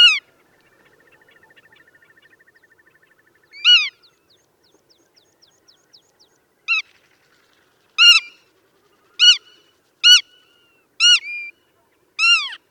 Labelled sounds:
Black-tailed Godwit (Limosa limosa)
- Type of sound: alarm call